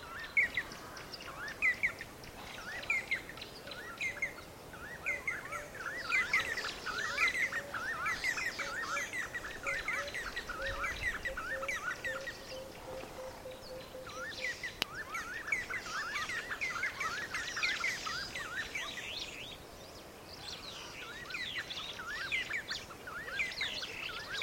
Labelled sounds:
D'Arnaud's Barbet (Trachyphonus darnaudii)
- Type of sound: song